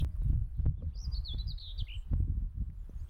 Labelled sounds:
Common Whitethroat (Curruca communis)
- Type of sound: song
- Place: Ballymacoda, Cork, County Cork, Ireland
- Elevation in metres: 40
- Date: 2017-05-10 15:30
- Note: Presumed male in crystallised song